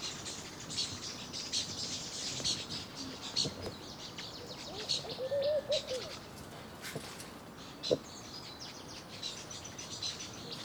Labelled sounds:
Bronze Mannikin (Spermestes cucullata)
- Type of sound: song
- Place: Gwarimpa, Abuja Municipal Area Council, Federal Capital Territory, Nigeria
- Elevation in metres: 460
- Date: 2022-10-09 14:30